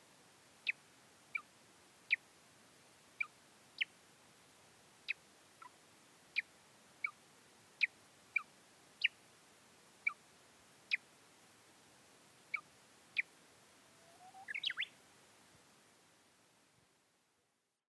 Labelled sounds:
Manchurian Bush Warbler (Horornis canturians)